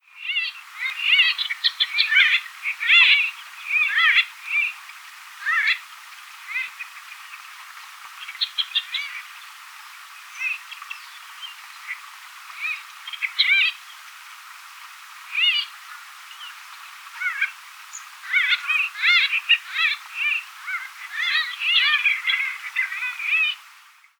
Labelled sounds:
White-fronted Bee-eater (Merops bullockoides)
- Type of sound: call
- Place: Klerksdorp, Southern DC, North West, South Africa
- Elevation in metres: 1400
- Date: 2019-06-12 11:00